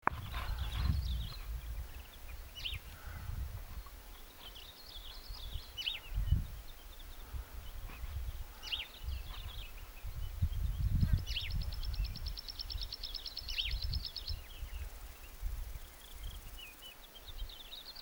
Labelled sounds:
Yellow-bellied Eremomela (Eremomela icteropygialis)
- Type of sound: call
- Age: adult
- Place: Draaihoek, De Werf, Petrusburg, South Africa
- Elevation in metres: 1200
- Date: 2022-10-22 16:00